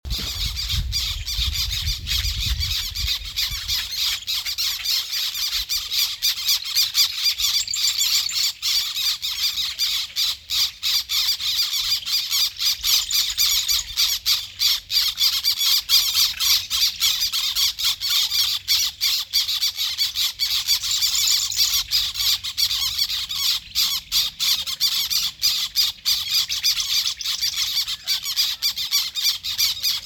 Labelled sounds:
Black Tern (Chlidonias niger)
- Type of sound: alarm call
- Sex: female, male
- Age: adult
- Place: Eldred (near Alice), Cass County, North Dakota, United States
- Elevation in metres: 340
- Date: 2023-06-29 08:06
- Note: Canoed near a nesting colony among cattails. Many alarmed adults flying all around us